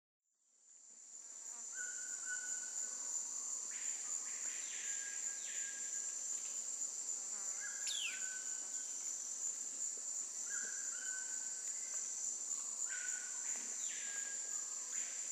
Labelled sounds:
Golden-headed Manakin (Ceratopipra erythrocephala)
- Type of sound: call
- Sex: male
- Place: Reserva Florestal Adolpho Ducke, Manaus, Amazonas, Brazil
- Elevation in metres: 80
- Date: 2014-07-18 17:00